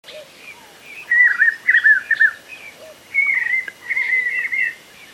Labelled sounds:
Caatinga Puffbird (Nystalus maculatus)
- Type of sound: song
- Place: Santa Rita do Novo Destino, Goiás, Chácara Jayrson, Brazil
- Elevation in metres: 500
- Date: 2017-09-07 06:51